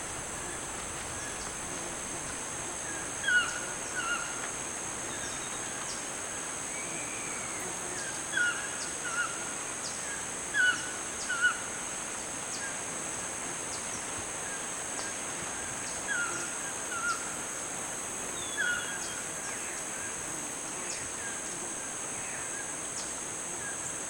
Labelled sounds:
Yellow-throated Toucan (Ramphastos ambiguus)
- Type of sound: song